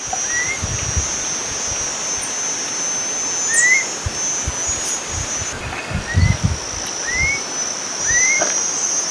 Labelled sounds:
Planalto Tyrannulet (Phyllomyias fasciatus)
- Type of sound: call
- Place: Estreito, Maranhão Fazenda Posse, Brazil
- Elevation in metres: 300
- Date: 2019-07-15 10:58